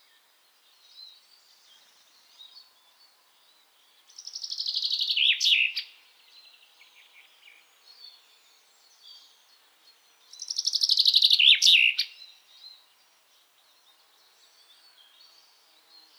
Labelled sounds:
Common Chaffinch (Fringilla coelebs)
- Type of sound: song